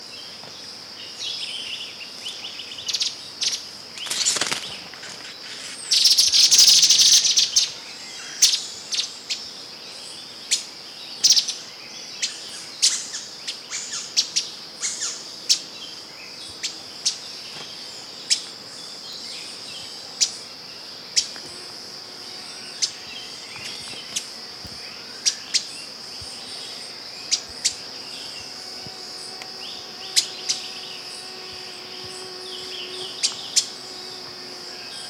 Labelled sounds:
Blue-necked Tanager (Stilpnia cyanicollis)
- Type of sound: call
- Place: Yacambu NP, Lara, Venezuela
- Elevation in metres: 1300
- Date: 2000-08-05 08:00
- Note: ID certainty 100%. (Archiv. tape 115 side B track 16 seq. A)